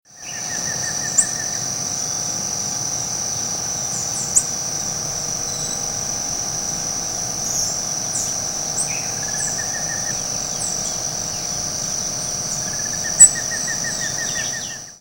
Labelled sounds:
Brassy-breasted Tanager (Tangara desmaresti)
- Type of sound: song
- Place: Itapecerica da Serra, SP, Brazil
- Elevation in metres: 800
- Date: 1992-02-02